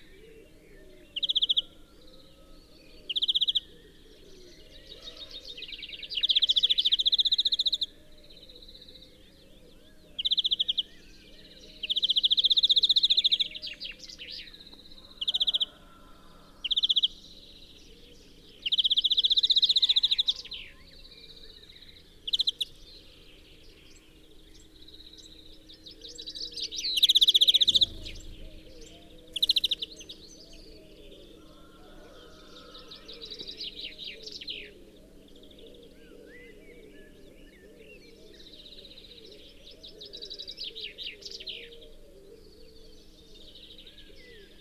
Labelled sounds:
European Greenfinch (Chloris chloris)
- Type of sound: call